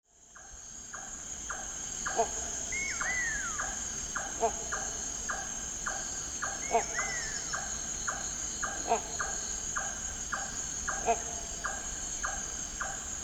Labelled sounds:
Great Hornbill (Buceros bicornis)
- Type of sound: song
- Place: Cat Tien National Park, Cochinchina, Vietnam
- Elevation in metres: 370